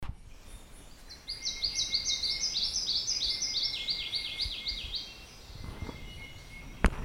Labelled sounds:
Smoky Robin (Peneothello cryptoleuca)
- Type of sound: song
- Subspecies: cryptoleuca
- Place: nr German Camp, Syoubri, Arfak Mountains, Indonesia
- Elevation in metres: 2000
- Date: 2018-10-19 06:30